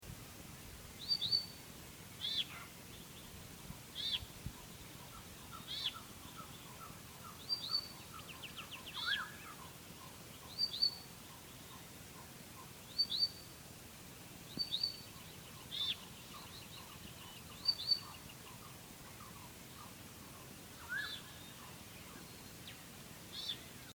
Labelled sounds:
Banded Honeyeater (Cissomela pectoralis)
- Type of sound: call
- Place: Waterbank, Western Australia, Australia
- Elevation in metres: 110
- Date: 2013-10-22 06:32